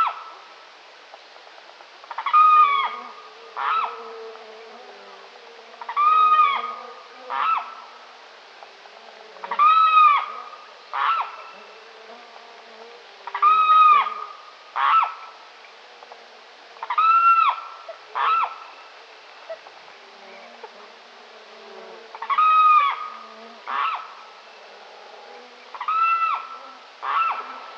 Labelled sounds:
Limpkin (Aramus guarauna)
- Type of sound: song